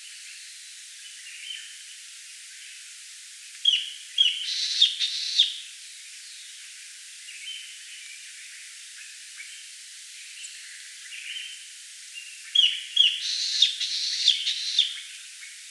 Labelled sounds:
Klages's Antbird (Drymophila klagesi)
- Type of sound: song